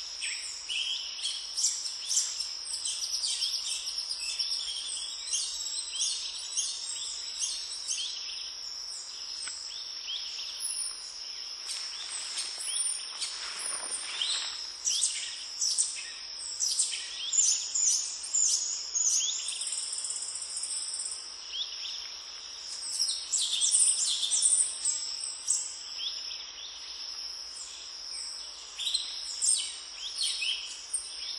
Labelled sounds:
Yellow-legged Thrush (Turdus flavipes)
- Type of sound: song